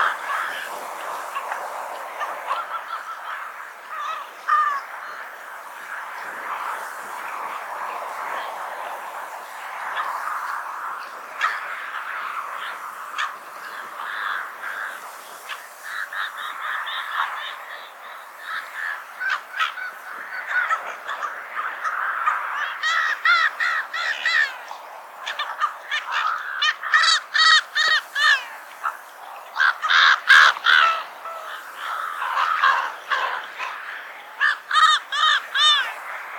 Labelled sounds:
Slender-billed Gull (Chroicocephalus genei)
- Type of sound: call